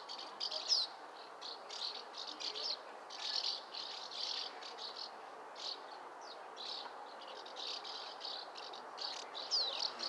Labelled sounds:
Common House Martin (Delichon urbicum)
- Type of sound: flight call